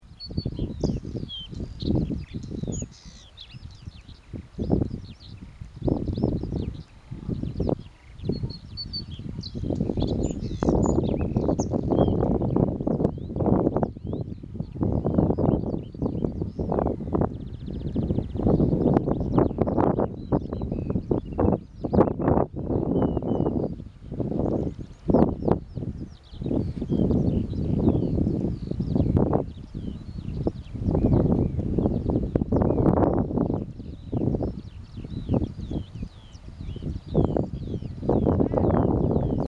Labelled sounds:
Bluethroat (Luscinia svecica)
- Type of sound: song
- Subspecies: cyanecula
- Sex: male
- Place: Toky, Pidvolochys'kyi district, Ternopil's'ka oblast, Ukraine
- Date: 2016-04-14 19:25